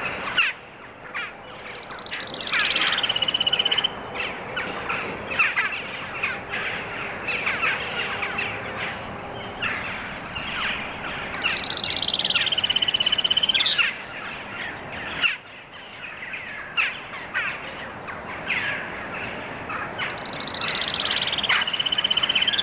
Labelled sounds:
Common Chaffinch (Fringilla coelebs)
- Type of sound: song